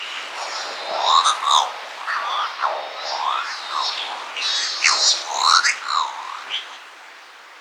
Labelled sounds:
Scopoli's Shearwater (Calonectris diomedea)
- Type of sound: call, song
- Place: Hyères, Var, Provence-Alpes-Côte d'Azur, France
- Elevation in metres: 0
- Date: 2017-06-18 23:00